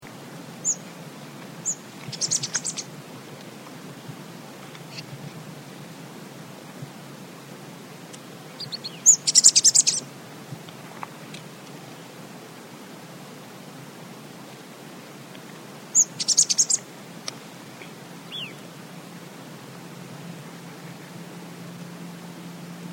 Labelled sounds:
Tamarugo Conebill (Conirostrum tamarugense)
- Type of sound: call, song
- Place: Tile, Chile
- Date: 1997-11-20 8:30
- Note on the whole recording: A single bird